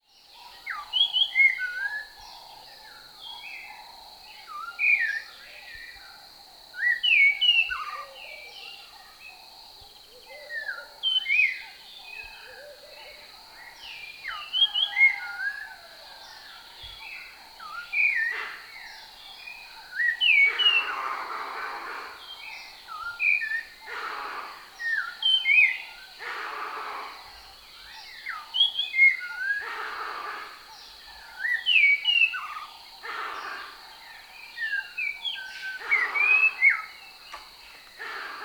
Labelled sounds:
Rufous-tailed Palm Thrush (Cichladusa ruficauda)
- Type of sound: song
- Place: Kunene Region, Namibia
- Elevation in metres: 750
- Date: 2018-11-06 05:00